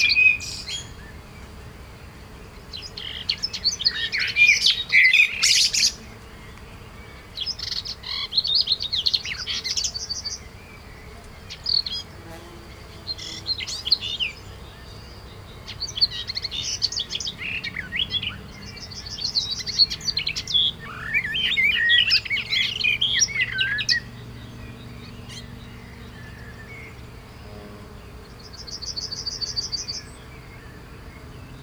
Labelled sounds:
Garden Warbler (Sylvia borin)